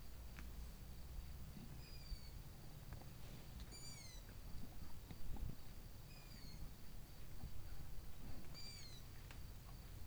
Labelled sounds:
Long-eared Owl (Asio otus)